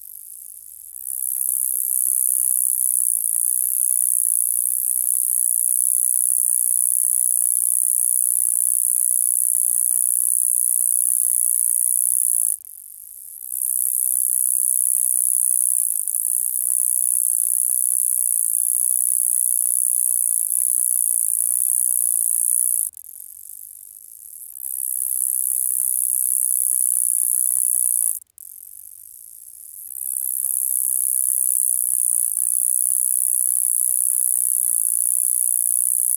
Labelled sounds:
Heath Bushcricket (Gampsocleis glabra)
- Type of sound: calling song